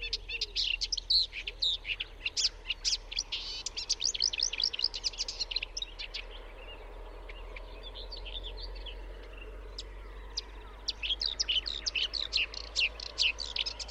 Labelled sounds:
Marsh Warbler (Acrocephalus palustris)
- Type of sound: song